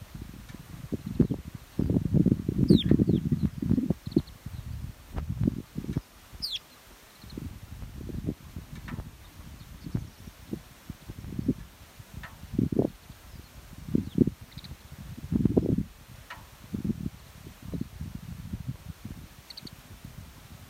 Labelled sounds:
Lapland Longspur (Calcarius lapponicus)
- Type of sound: call, flight call
- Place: CR 31 & CR 42, Logan County, Colorado, United States
- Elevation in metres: 1300
- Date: 2019-01-05 10:10